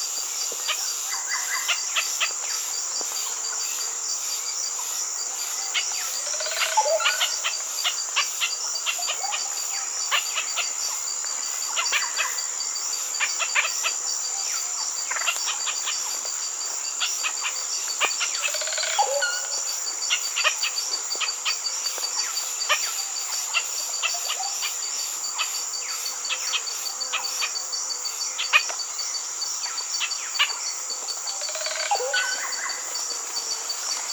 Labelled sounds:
Cabanis's Spinetail (Synallaxis cabanisi)
- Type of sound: song?